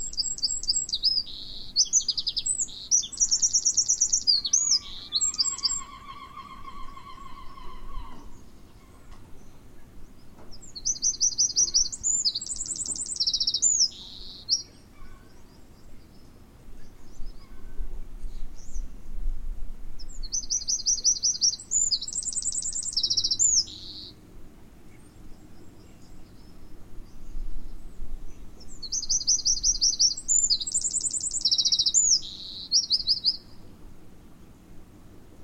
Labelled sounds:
Eurasian Wren (Troglodytes troglodytes)
- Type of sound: song